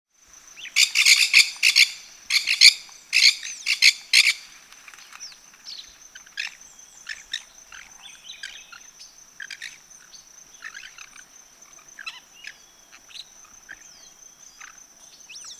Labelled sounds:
Maroon-tailed Parakeet (Pyrrhura melanura)
- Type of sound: call, flight call
- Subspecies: melanura
- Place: Wildsumaco, 5km NW Guagua Sumaco, Napo, Ecuador
- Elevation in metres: 1450
- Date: 2011-02-03 11:45
- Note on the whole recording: Natural vocalization. Flight calls early in the cut followed by what I think are the calls of a juvenile